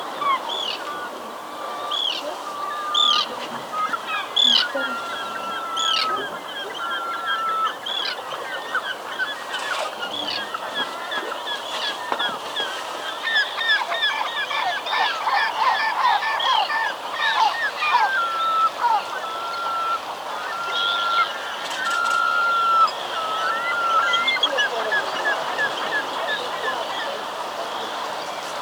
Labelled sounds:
Glaucous Gull (Larus hyperboreus)
- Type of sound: call, flight call, song
- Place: Grundarfjörður, Iceland
- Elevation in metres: 0
- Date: 2018-07-17 22:00